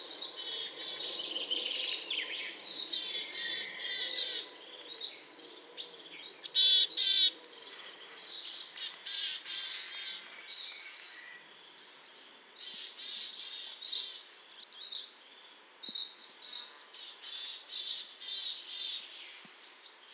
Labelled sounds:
Willow Tit (Poecile montanus)
- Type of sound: call
- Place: Col de la Faucille, Ain, France
- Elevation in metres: 1300
- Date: 2018-06-25 06:30